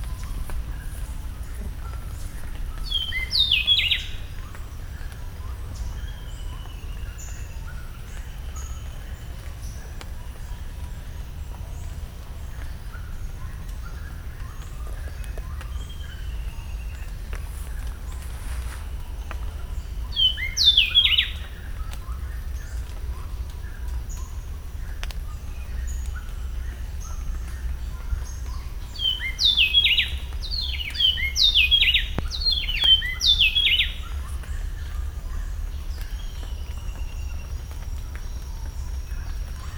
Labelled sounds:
Rufous-breasted Wren (Pheugopedius rutilus)
- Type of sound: song